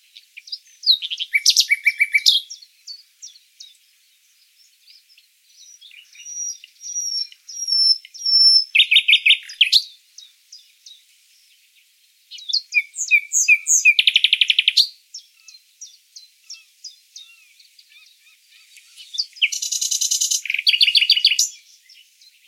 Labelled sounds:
Common Nightingale (Luscinia megarhynchos)
- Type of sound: song